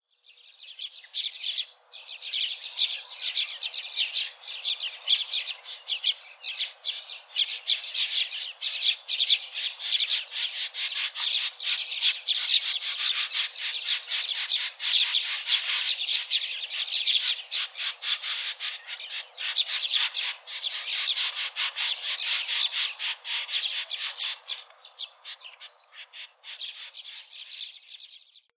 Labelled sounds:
Red-headed Finch (Amadina erythrocephala)
- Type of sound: call
- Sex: female, male
- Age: adult, juvenile
- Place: City of Matlosana (near Stilfontein), Southern DC, North West, South Africa
- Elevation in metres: 1300
- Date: 2021-10-20 15:00
- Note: Flock was feeding at bird feeder in suburbia. The youngsters are also heard begging for food